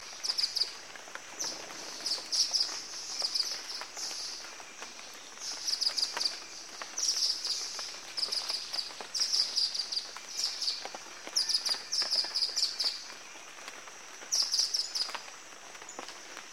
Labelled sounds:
Spotted Greenbul (Ixonotus guttatus)
- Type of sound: call
- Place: Forêt classée de Yapo, Lagunes District, Ivory Coast
- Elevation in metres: 70
- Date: 2020-01-16 07:30
- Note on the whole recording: Degraded secondary forest